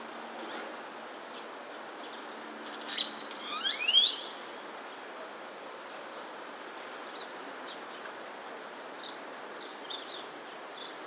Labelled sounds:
Great-tailed Grackle (Quiscalus mexicanus)
- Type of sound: song